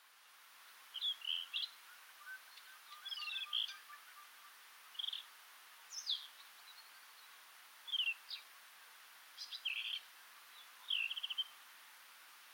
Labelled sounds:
Rufous-tailed Scrub Robin (Cercotrichas galactotes)
- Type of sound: song
- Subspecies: minor
- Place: Gandiol, Saint-Louis, Senegal
- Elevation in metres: 0
- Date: 2016-03-31 07:30